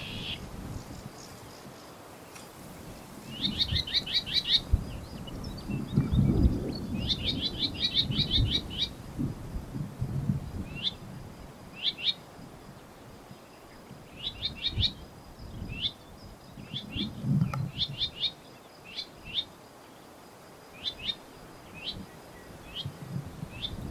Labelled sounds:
Common Whitethroat (Curruca communis)
- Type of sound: call